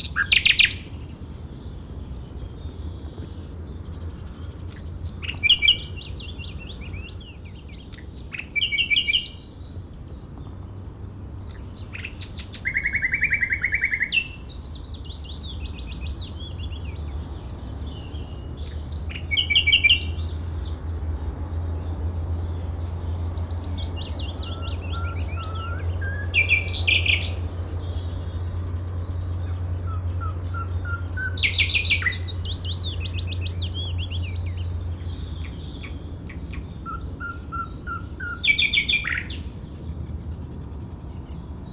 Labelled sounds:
Common Nightingale (Luscinia megarhynchos)
- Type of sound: song